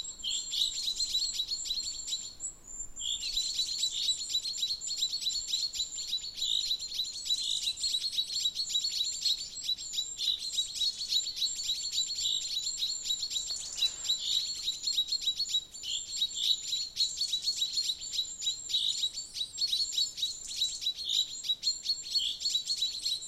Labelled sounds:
Common Chaffinch (Fringilla coelebs)
- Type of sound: alarm call